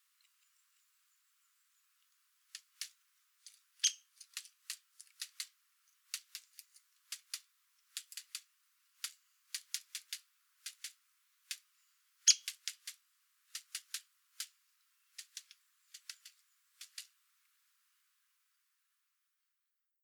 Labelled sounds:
Ladder-backed Woodpecker (Dryobates scalaris)